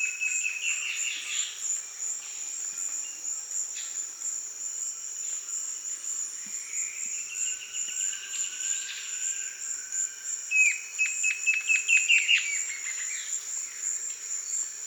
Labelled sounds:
Spix's Warbling Antbird (Hypocnemis striata)
- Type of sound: song